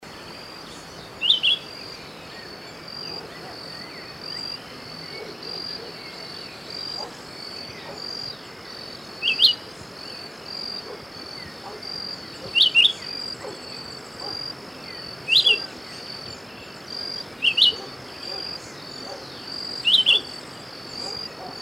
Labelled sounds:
Chivi Vireo (Vireo chivi)
- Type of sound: song
- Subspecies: caucae
- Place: Antioquia: Montserrate below Jardín, Colombia
- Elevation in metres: 1500
- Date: 2004-08-25 07:22
- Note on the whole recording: Tape ref. B 254-267